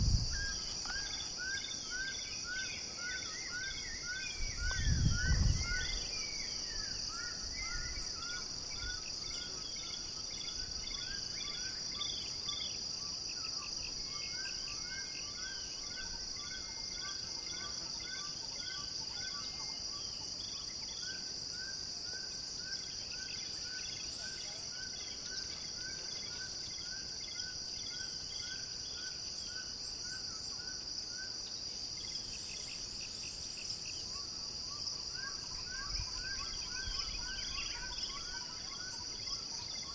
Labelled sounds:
Common Scimitarbill (Rhinopomastus cyanomelas)
- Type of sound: song
- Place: Lusaka East Forest Reserve, Zambia
- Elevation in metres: 1300
- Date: 2014-12-24 08:00